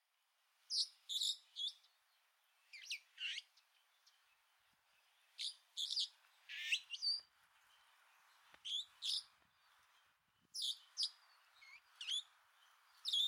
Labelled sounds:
Senegal Parrot (Poicephalus senegalus)
- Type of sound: call
- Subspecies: senegalus
- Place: Lac Rose, Rufisque, Senegal
- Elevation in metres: 2
- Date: 2015-08-08 14:45
- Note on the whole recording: Two birds calling from top of a tree